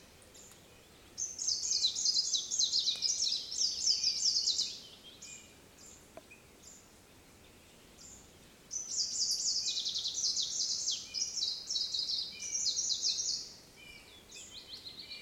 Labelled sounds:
Greenish Warbler (Phylloscopus trochiloides)
- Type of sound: song